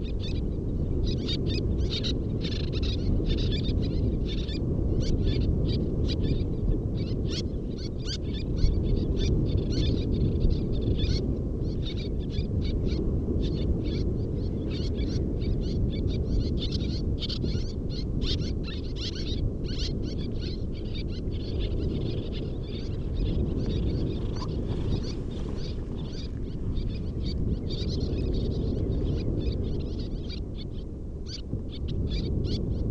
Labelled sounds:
Little Tern (Sternula albifrons)
- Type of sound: call